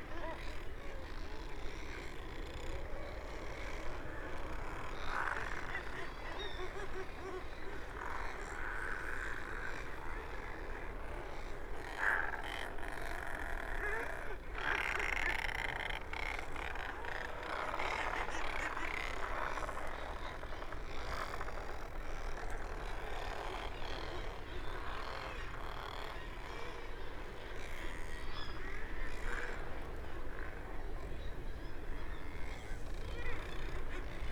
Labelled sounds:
Razorbill (Alca torda)
- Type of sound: call